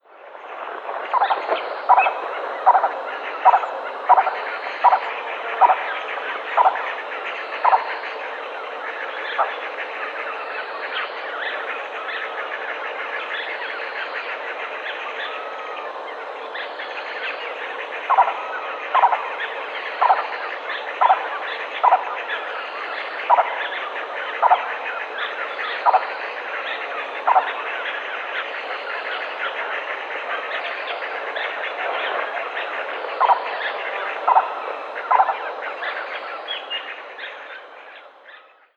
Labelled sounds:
Blue-bearded Bee-eater (Nyctyornis athertoni)
- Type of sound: call
- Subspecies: athertoni
- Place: Kalsee Eco-Lodge, Annapurna, Pokhara, Nepal
- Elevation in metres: 1900
- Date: 2023-10-29 16:07